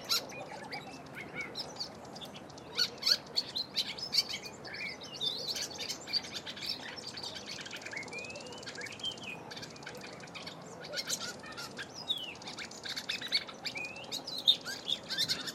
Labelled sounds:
Icterine Warbler (Hippolais icterina)
- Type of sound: song